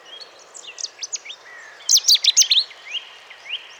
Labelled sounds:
Cetti's Warbler (Cettia cetti)
- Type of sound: song
- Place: Gif-sur-Yvette, Essonne, Île-de-France, France
- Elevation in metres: 70
- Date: 2021-01-13 08:00